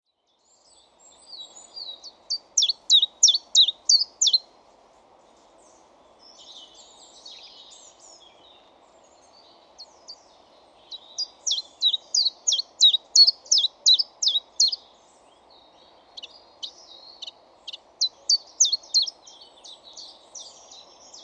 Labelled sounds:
Common Chiffchaff (Phylloscopus collybita)
- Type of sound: song
- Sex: male
- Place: Touza das Aceñas, O Carreirón, Arousa, Pontevedra, Galicia, Spain
- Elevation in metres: 0
- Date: 2023-02-04 14:00
- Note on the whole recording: With "tret" notes between verses. HPF 400 Hz